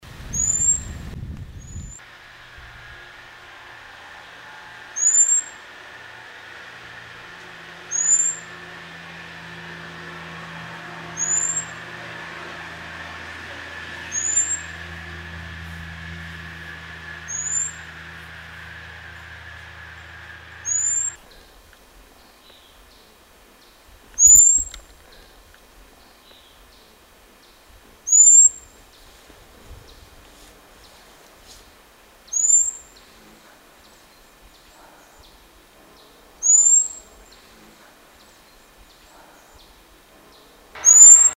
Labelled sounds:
Wrenthrush (Zeledonia coronata)
- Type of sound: call
- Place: Cerro de la Muerte, Talamanca Range, Costa Rica
- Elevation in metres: 3200
- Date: 2014-01-19 09:00